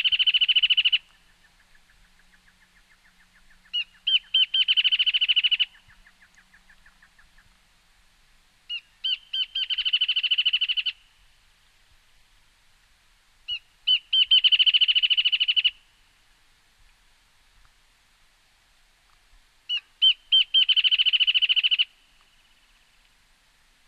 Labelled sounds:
Wrentit (Chamaea fasciata)
- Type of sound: song